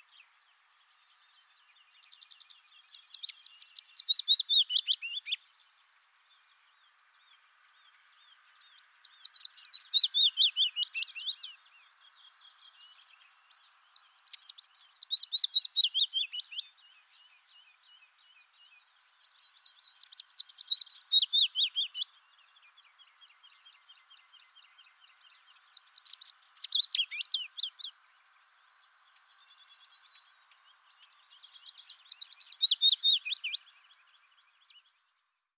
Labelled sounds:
Willow Warbler (Phylloscopus trochilus)
- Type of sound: song